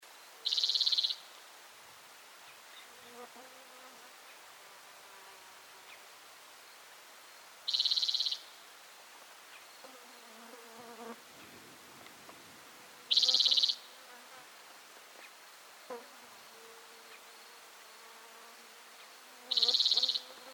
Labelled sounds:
Spotted Towhee (Pipilo maculatus)
- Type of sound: song
- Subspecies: falcinellus
- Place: Sage Flats Road, Inyo, California, United States
- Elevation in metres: 1400
- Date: 2000-06-16 19:10
- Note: Individual No 3 recorded today, 3rd cut of it; this bird believed to be same as doing a different song type in first cut of it, this cut improved quality of a coastal trill